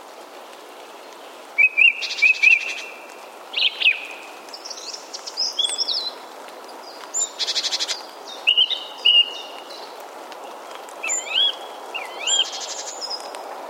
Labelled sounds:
Song Thrush (Turdus philomelos)
- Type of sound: song